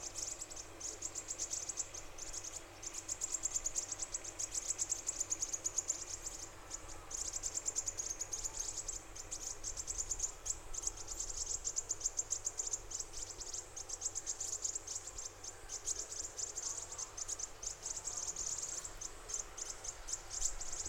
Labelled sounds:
Mrs. Gould's Sunbird (Aethopyga gouldiae)
- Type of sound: call
- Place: Doi Ang Khang, North Western Thailand, Thailand
- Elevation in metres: 1400
- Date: 2023-11-06 13:00